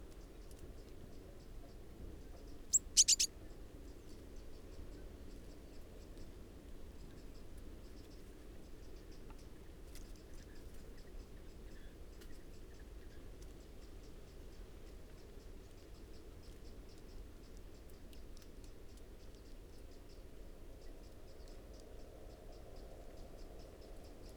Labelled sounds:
Eurasian Blue Tit (Cyanistes caeruleus)
- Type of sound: call
- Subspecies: obscurus
- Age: adult
- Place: Ryedale District, (near West Lutton), North Yorkshire, England, United Kingdom
- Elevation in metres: 90
- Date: 2020-09-20 07:33
- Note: Blue tit call ... dpa 4060s in parabolic to MixPre3 ... not edited ... background noise ... rain on parabolic